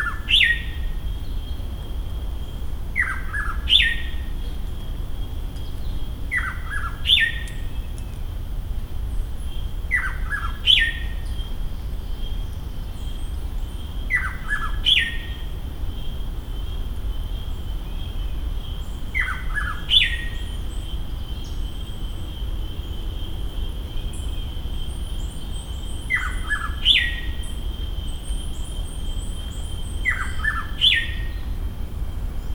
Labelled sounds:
Rosy Thrush-tanager (Rhodinocichla rosea)
- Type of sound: song